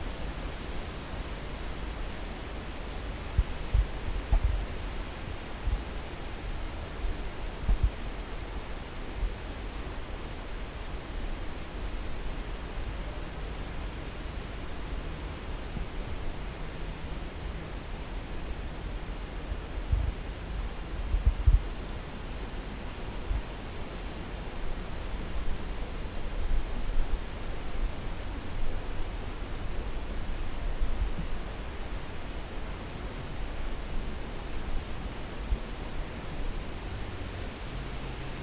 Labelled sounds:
Hooded Warbler (Setophaga citrina)
- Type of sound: call